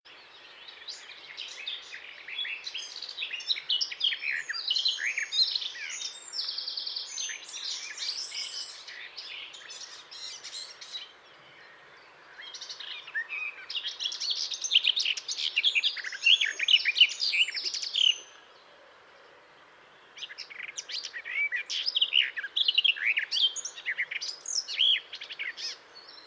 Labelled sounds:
Garden Warbler (Sylvia borin)
- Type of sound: song
- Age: adult
- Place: Geel, Antwerp, Flanders, Belgium
- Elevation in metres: 10
- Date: 2020-05-07 10:20